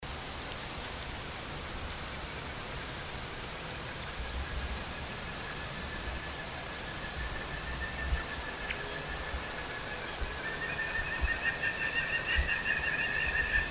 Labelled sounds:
Double-striped Thick-knee (Burhinus bistriatus)
- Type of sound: call
- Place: La Ensenada, Costa Rica
- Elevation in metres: 10
- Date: 2014-01-17 05:30
- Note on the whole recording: Some distant birds in open pastureland